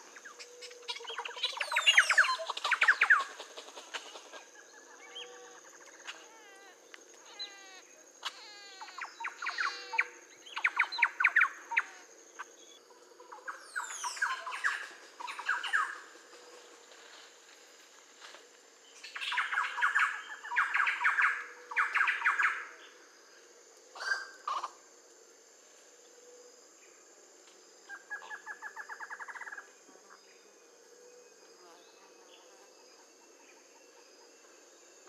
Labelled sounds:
Thrush-like Wren (Campylorhynchus turdinus)